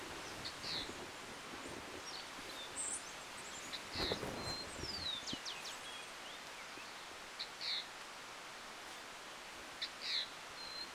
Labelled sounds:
White-browed Tapaculo (Scytalopus superciliaris)
- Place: El Mollar, Tafí del Valle Department, Tucumán Province, Argentina
- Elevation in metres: 1700
- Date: 2022-12-21 08:00